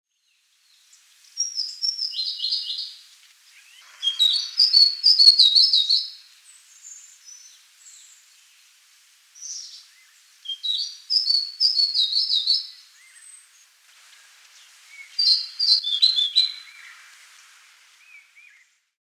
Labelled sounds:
White-spectacled Warbler (Phylloscopus intermedius)
- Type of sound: call, song
- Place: Dochu La, Bhutan
- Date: 2002-04-09